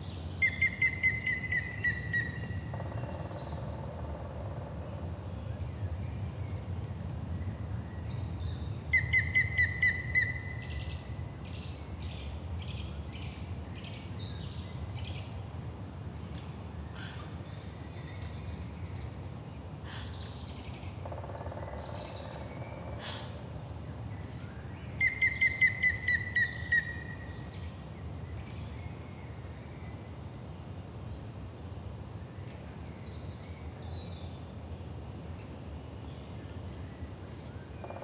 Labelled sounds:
Grey-headed Woodpecker (Picus canus)
- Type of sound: song